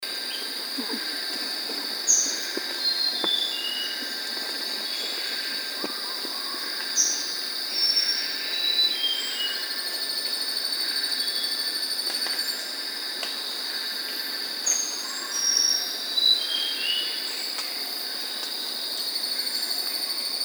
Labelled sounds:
Grey-chested Jungle Flycatcher (Cyornis umbratilis)
- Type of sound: song
- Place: Bakalalan to Mt Murud trail, Sarawak, Malaysia
- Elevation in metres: 1040
- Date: 2014-04-13 07:48